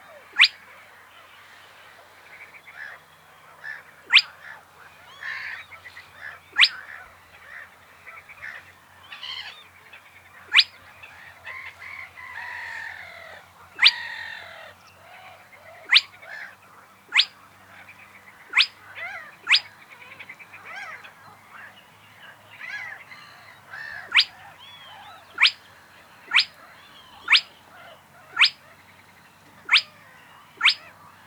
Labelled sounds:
Spotted Crake (Porzana porzana)
- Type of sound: song